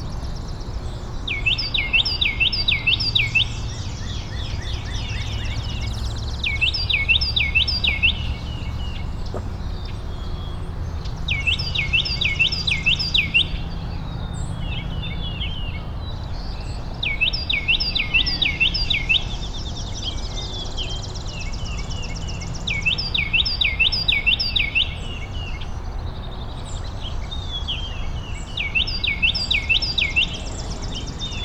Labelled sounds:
Carolina Wren (Thryothorus ludovicianus)
- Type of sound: song